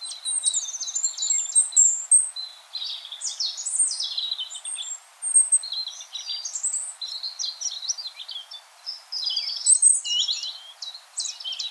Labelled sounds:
European Robin (Erithacus rubecula)